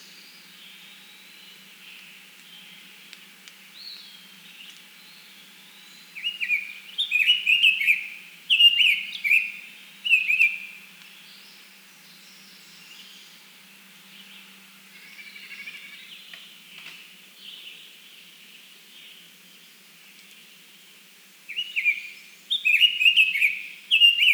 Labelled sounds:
Summer Tanager (Piranga rubra)
- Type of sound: song